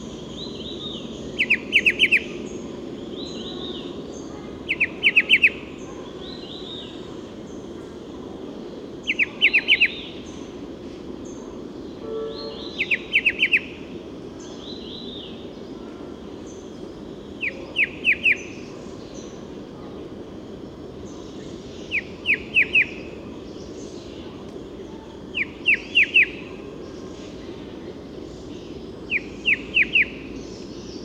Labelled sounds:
Blyth's Shrike-babbler (Pteruthius aeralatus)
- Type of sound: song
- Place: Tengchong, Yunnan, China
- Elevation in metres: 2000
- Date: 2014-04-21 08:58
- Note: Changes between two song types after four song strophes